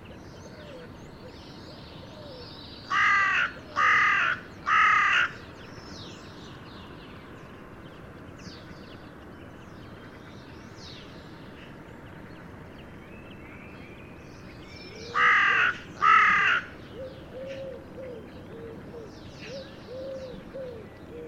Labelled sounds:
Carrion Crow (Corvus corone)
- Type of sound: call